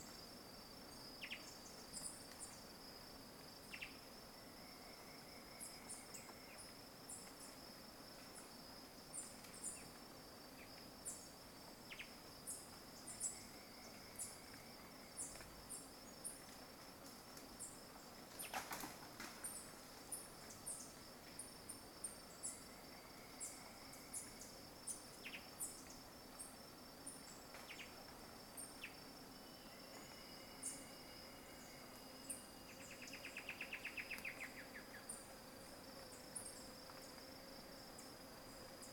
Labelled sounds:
Roraiman Antwren (Herpsilochmus roraimae)
- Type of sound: call, song
- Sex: male
- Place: KM756, Troncal 10, Sierra de Lema, Bolívar, Venezuela
- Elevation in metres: 1400
- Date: 2013-02-07 08:45
- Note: Distance to mic. 8m. Natural call of male, with a single song phrase at (0:32)